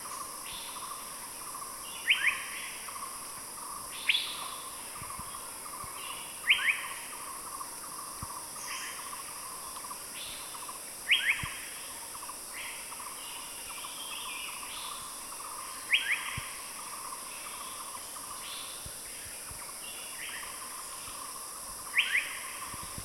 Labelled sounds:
Black-crested Bulbul (Rubigula flaviventris)
- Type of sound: song